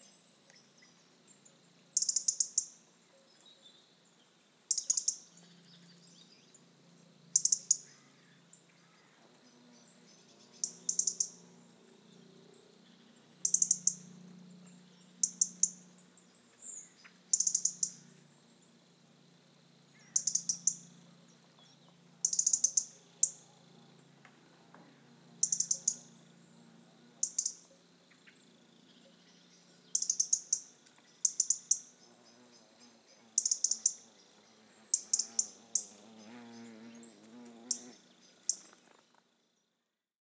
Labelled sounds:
European Robin (Erithacus rubecula)
- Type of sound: call